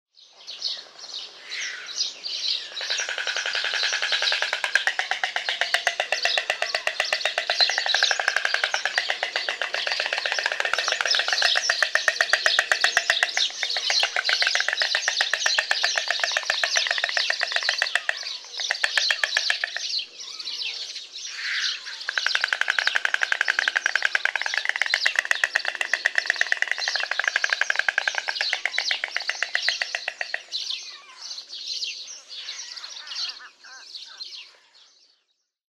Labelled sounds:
White Stork (Ciconia ciconia)
- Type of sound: bill clappering
- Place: São João Baptista, Castelo de Vide, Portalegre, Portugal
- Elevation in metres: 320
- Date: 2018-05-07 11:00